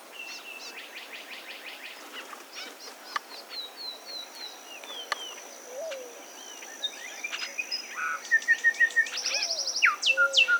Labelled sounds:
Banded Wren (Thryophilus pleurostictus)